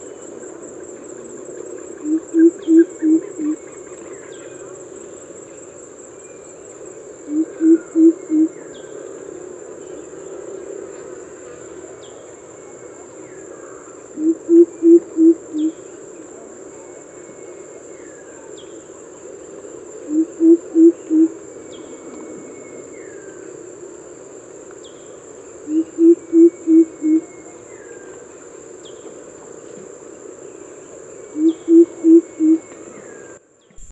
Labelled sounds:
Greater Coucal (Centropus sinensis)
- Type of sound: song